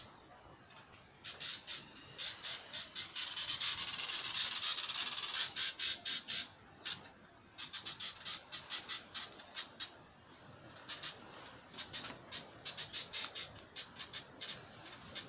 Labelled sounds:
Bay Wren (Cantorchilus nigricapillus)